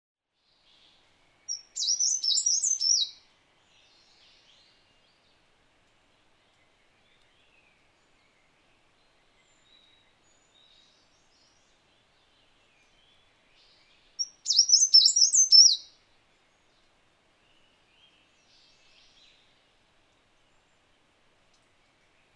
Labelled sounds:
Grey-hooded Warbler (Phylloscopus xanthoschistos)
- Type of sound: song
- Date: 2019-07-06 6:02